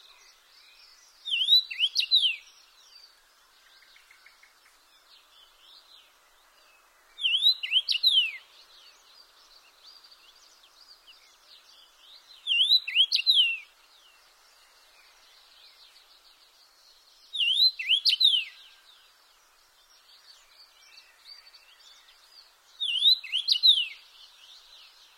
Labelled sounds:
Common Rosefinch (Carpodacus erythrinus)
- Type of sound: song